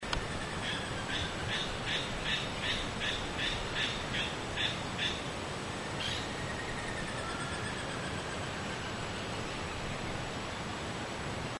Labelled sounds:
Altamira Oriole (Icterus gularis)
- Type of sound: call
- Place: Zona de Amortiguamiento, PN Pico Bonito, Sector Sur, Yoro, Honduras
- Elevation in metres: 400
- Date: 2012-06-03 10:00